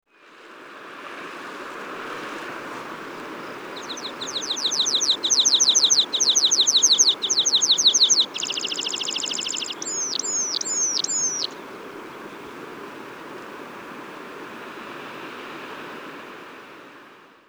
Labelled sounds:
Red-throated Pipit (Anthus cervinus)
- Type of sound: song
- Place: Berlevåg, Finnmark, Norway
- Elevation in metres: 240
- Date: 2004-06-19